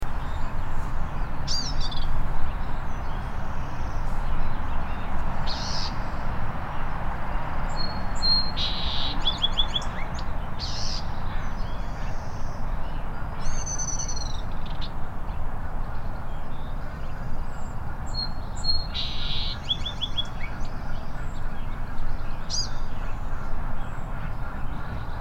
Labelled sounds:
Bewick's Wren (Thryomanes bewickii)
- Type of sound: call
- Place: Swan Lake, Victoria, Vancouver Island, BC, Canada
- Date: 2013-03-29 08:45